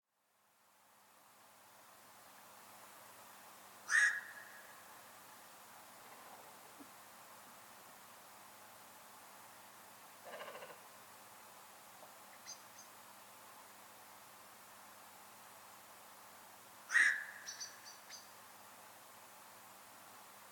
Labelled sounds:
Black-crowned Night Heron (Nycticorax nycticorax)
- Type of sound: call
- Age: adult
- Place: Alto Guadalquivir (near La Huelga), Córdoba, Andalucía, Spain
- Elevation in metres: 140
- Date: 2022-11-02
- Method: in the hand
- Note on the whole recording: Hábitat consistente en un embalse con carrizos en las orillas y bosque de pinos y eucaliptos alrededor